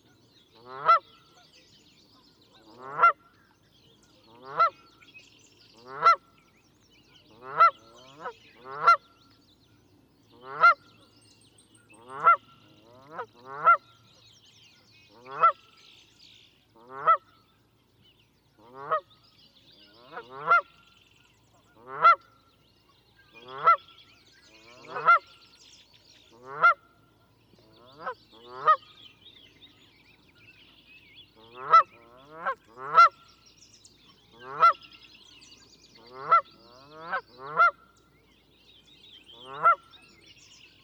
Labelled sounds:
Canada Goose (Branta canadensis)
- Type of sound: call